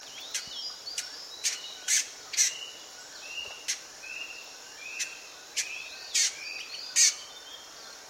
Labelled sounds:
Indonesian Honeyeater (Lichmera limbata)
- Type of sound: call
- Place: Subo, Apui, Alor, Indonesia
- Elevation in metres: 1000
- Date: 2009-12-06 08:00
- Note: Or L.indistincta; alarm notes